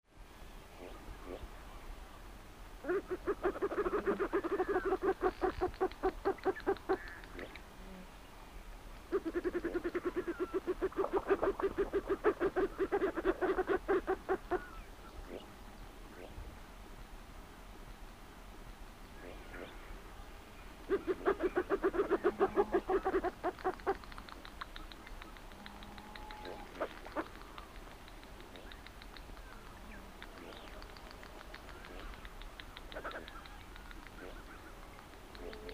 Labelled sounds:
Black-headed Duck (Heteronetta atricapilla)
- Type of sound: Song
- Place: Estancia La Verdosa (San Enrique), Partido de 25 de Mayo, Buenos Aires, Argentina., Argentina
- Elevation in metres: 45
- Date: 2001-10-20